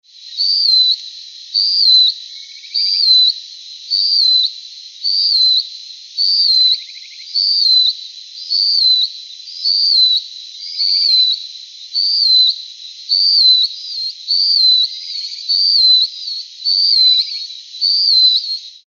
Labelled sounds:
Band-winged Nightjar (Systellura longirostris)
- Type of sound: song
- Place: Ruta Lozano-Tiraxi, Jujuy, Argentina
- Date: 1998-12-03